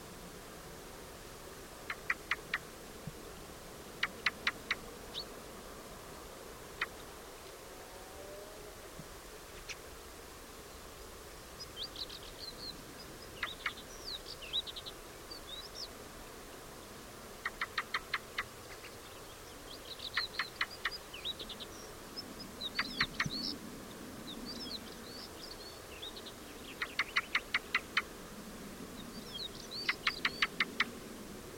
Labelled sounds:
Ring Ouzel (Turdus torquatus)
- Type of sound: call